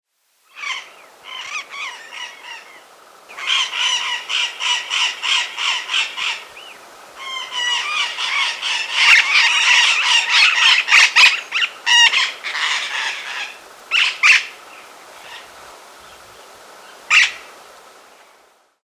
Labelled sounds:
Austral Parakeet (Enicognathus ferrugineus)
- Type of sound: call
- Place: Argentina PN Lanin-Lago Tromen, Neuquen, Argentina
- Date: 2004-07-02